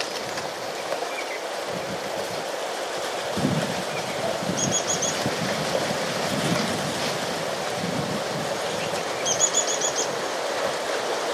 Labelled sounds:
Grey-breasted Prinia (Prinia hodgsonii)
- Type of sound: call